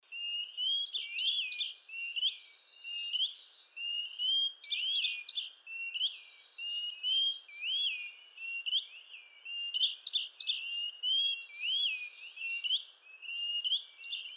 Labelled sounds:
Greater Pewee (Contopus pertinax)
- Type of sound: dawn song
- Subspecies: pertinax
- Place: Mesa El Campanero, Yécora, Sonora, Mexico
- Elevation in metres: 2100
- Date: 2018-05-16 05:16
- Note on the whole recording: individual no 2 recorded today; multiple birds, primary bird different from earlier recording; includes a number of trills